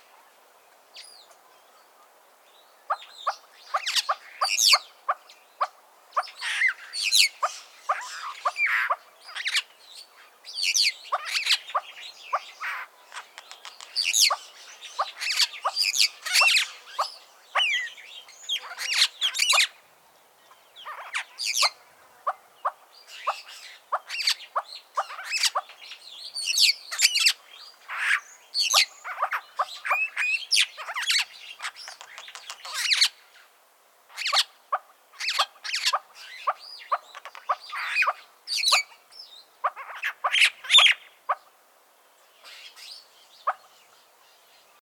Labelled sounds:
Rüppell's Starling (Lamprotornis purpuroptera)
- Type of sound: song